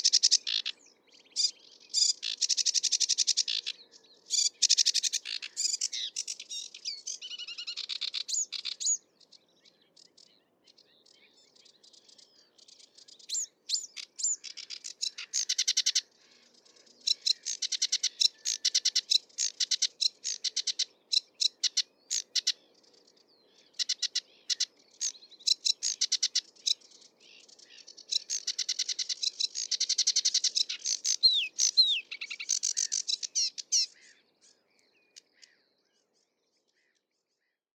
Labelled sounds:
Sedge Warbler (Acrocephalus schoenobaenus)
- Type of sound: song